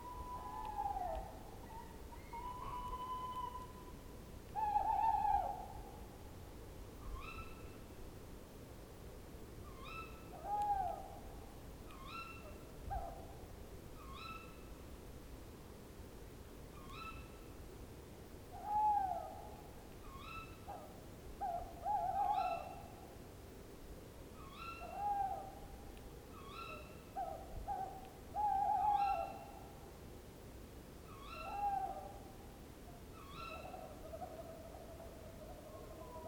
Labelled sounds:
Tawny Owl (Strix aluco)